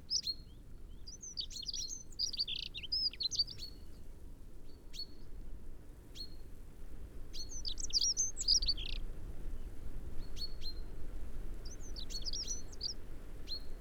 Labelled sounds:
Dunnock (Prunella modularis)
- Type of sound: song